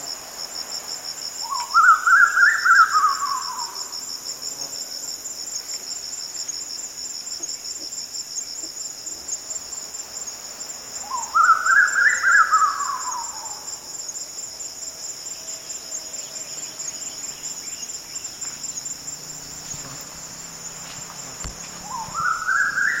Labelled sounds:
Black-billed Koel (Eudynamys melanorhynchus)
- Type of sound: song
- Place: Tangkoko Nature Reserve, Sulawesi, Indonesia
- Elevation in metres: 10
- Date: 2013-09-20 05:00